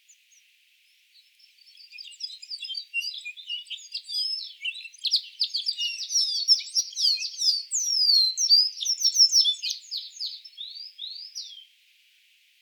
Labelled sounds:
Atlantic Canary (Serinus canaria)
- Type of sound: song